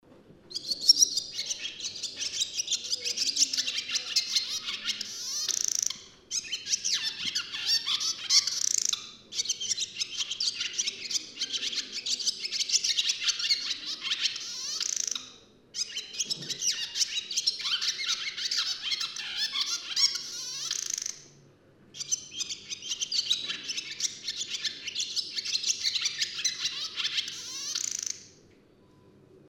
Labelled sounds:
Barn Swallow (Hirundo rustica)
- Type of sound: song
- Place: Bellaguarda, Les Garrigues, Catalunya, Spain
- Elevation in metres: 650
- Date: 2017-08-21 08:00